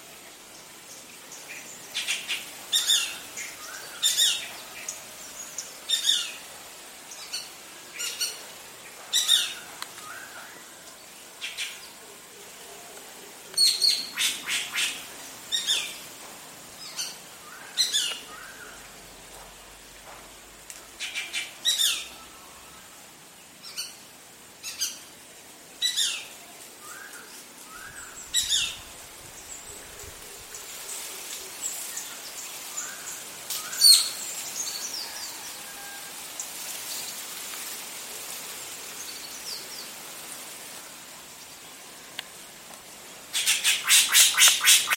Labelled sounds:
Greater Racket-tailed Drongo (Dicrurus paradiseus)
- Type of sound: call, mimicking call
- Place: Mallapuzhassery, Pathanamthitta, Kerala, India
- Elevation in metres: 10
- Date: 2017-12-18 14:00